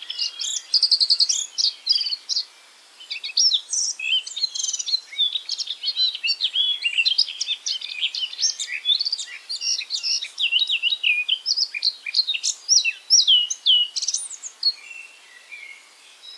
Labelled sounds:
Eurasian Blackcap (Sylvia atricapilla)
- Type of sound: song